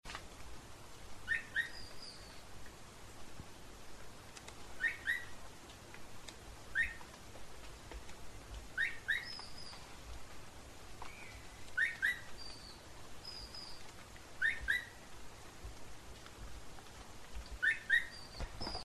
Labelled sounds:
Blackish Tapaculo (Scytalopus latrans)
- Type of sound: call
- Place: Reserva Tapichalaca, Valladolid, Zamora-Chinchipe, Ecuador
- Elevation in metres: 2600
- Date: 2005-12-22 10:10